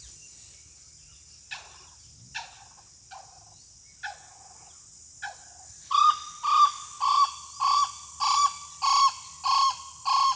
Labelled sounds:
Blue-winged Kookaburra (Dacelo leachii)
- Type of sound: call, duet
- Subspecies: leachii
- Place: Fogg Dam, Litchfield Municipality, Northern Territory, Australia
- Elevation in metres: 10
- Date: 2023-11-18 07:15